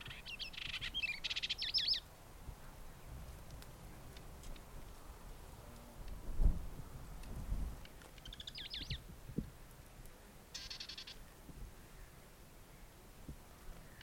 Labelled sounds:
Sykes's Warbler (Iduna rama)